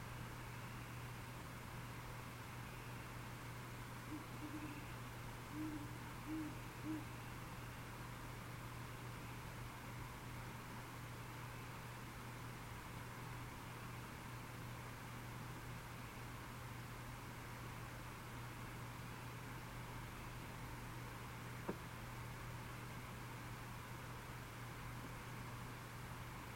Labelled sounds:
Great Horned Owl (Bubo virginianus)
- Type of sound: call